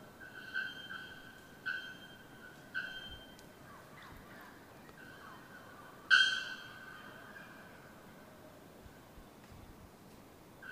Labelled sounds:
Bare-throated Bellbird (Procnias nudicollis)
- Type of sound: song